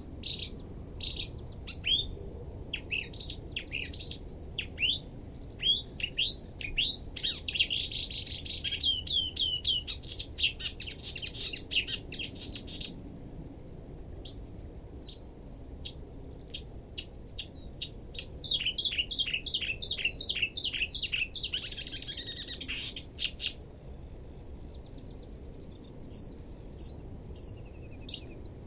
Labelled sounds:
Marsh Warbler (Acrocephalus palustris)
- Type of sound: song